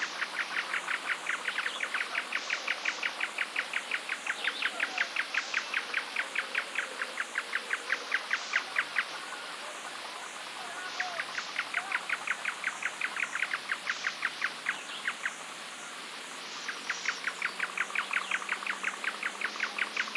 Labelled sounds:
Serra Antwren (Formicivora serrana)